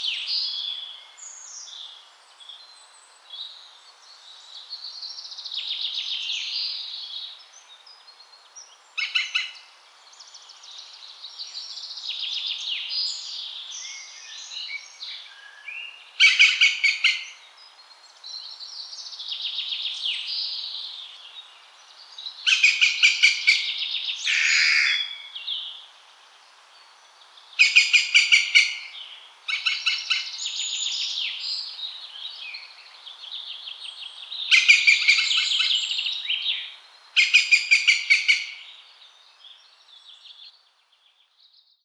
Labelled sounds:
European Green Woodpecker (Picus viridis)
- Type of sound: alarm call